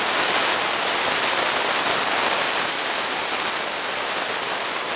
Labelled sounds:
Plain Inezia (Inezia inornata)
- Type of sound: song
- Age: adult
- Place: Porto Murtinho, State of Mato Grosso do Sul, Brazil
- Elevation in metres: 90
- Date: 2023-11-18 17:00